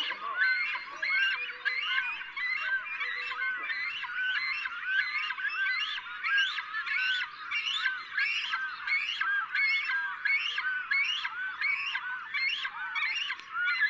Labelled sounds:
Great Cormorant (Phalacrocorax carbo)